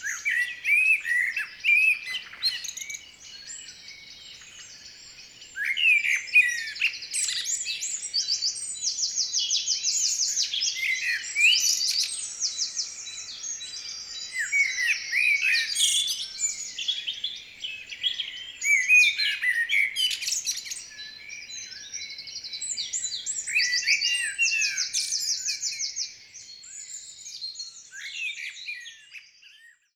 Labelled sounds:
Common Blackbird (Turdus merula)
- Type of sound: song